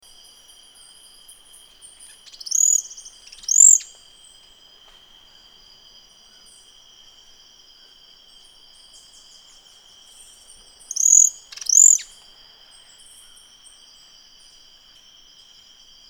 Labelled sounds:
White-bibbed Manakin (Corapipo leucorrhoa)
- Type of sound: lekking
- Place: Bellavista Reserve, Victoria, Caldas, Colombia
- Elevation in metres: 950
- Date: 2011-06-29 08:30
- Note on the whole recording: natural vocalizations. Both an adult male and a young male were perched near each other and doing short flights in the top of the tree where I had the mic pointed; I'm not sure which (or if it was both) was making the vocalizations in this cut